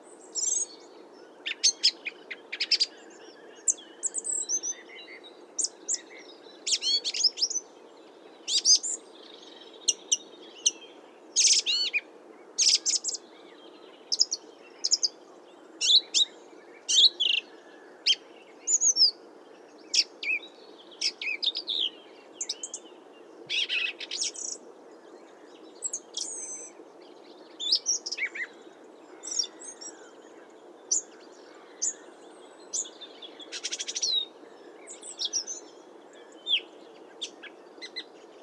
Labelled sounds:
Song Thrush (Turdus philomelos)